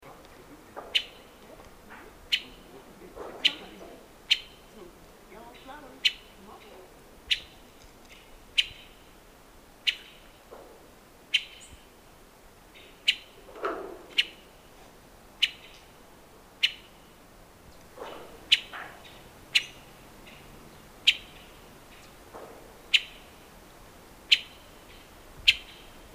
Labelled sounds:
Tooth-billed Tanager (Piranga lutea)
- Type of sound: call
- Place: San Marcos, Peru
- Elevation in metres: 2380
- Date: 2010-08-17